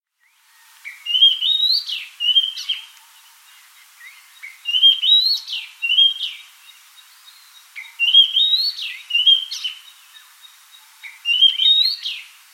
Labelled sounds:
White-browed Scrub Robin (Cercotrichas leucophrys)
- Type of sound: song
- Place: Bathurst, Kap River District, Eastern Cape, South Africa
- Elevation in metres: 190
- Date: 2017-01-04 06:34